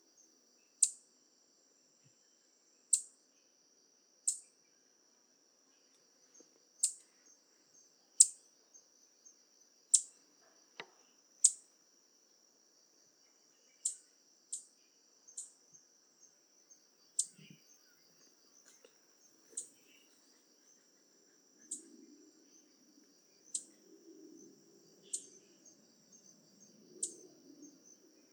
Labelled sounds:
Asian Stubtail (Urosphena squameiceps)
- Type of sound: call
- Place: Pak Sha O, Sai Kung District, New Territories, Hong Kong, China
- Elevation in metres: 70
- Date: 2019-11-02 09:00
- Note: Was disturbed by me just prior. Evergreen broadleaf secondary forest. Normalised, 10dB NR